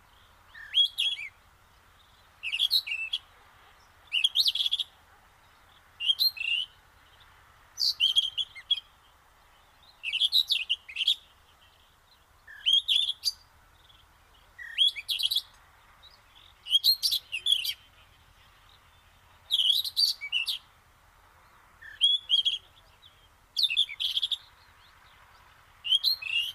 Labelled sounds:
Rufous-tailed Scrub Robin (Cercotrichas galactotes)
- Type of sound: song